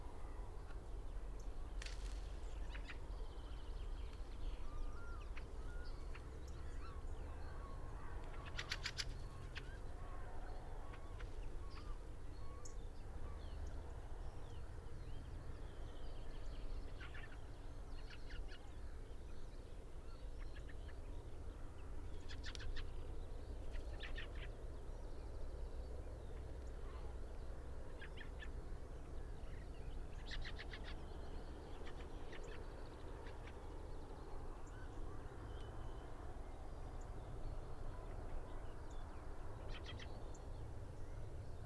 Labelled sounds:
Fieldfare (Turdus pilaris)
- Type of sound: call, flight call
- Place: Ryedale District (near Helperthorpe), North Yorkshire, England, United Kingdom
- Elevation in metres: 80
- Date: 2022-04-11 07:25